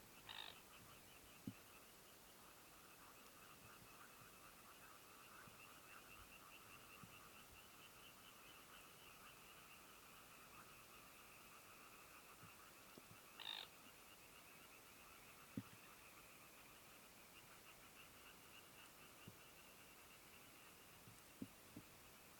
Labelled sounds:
Baillon's Crake (Zapornia pusilla)
- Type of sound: call